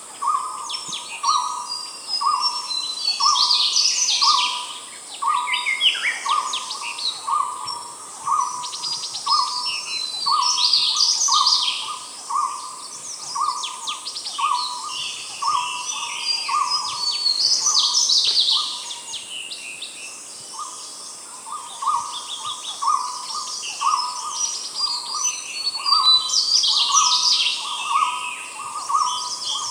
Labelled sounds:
Slaty-bellied Tesia (Tesia olivea)
- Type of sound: call, song
- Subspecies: chiangmaiensis
- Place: Doi Inthanon National Park, Chiang Mai, Thailand
- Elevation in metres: 1600
- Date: 2024-02-28 06:00